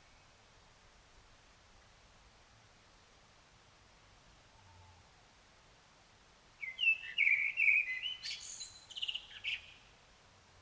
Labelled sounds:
Common Blackbird (Turdus merula)
- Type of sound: song